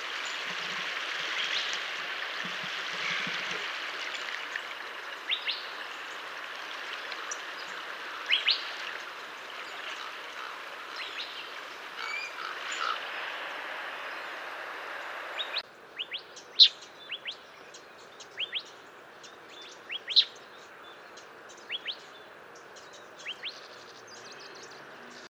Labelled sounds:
Curve-billed Thrasher (Toxostoma curvirostre)
- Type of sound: call